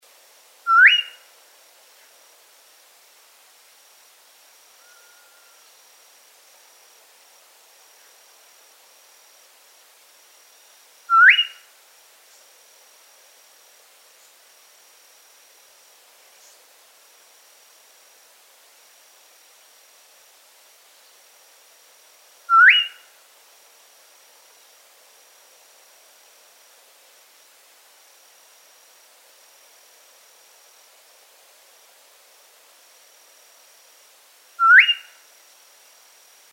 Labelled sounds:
Pale-browed Tinamou (Crypturellus transfasciatus)
- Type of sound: song
- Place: Parque Nacional Machalilla, Manabí, Ecuador
- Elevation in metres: 5
- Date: 2001-07-29 07:30